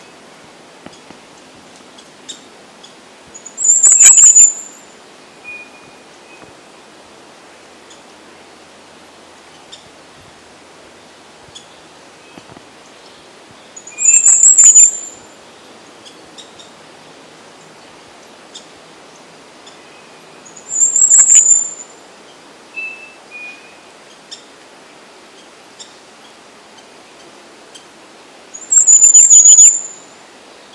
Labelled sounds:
Yellow-breasted Warbler (Phylloscopus montis)
- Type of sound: song
- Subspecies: montis
- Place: Ranau District (near Kundasang), Bahagian Pantai Barat, Sabah, Malaysia
- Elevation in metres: 1700
- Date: 2022-08-09 07:00